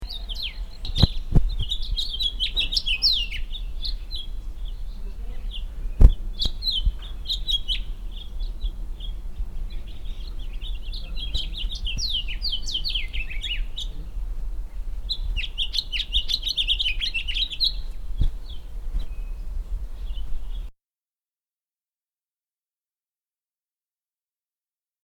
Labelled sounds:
House Finch (Haemorhous mexicanus)
- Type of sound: song
- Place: Oaxaca, El Yagul Ruins, Mexico
- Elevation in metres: 1600
- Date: 2010-06-16
- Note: human voice in background